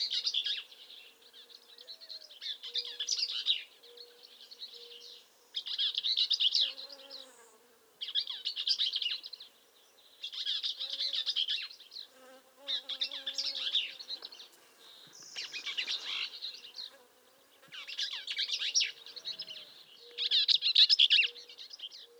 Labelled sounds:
Bell's Vireo (Vireo bellii)
- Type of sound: song